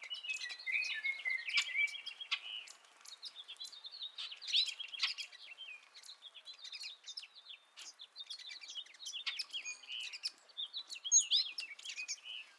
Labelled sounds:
Scott's Oriole (Icterus parisorum)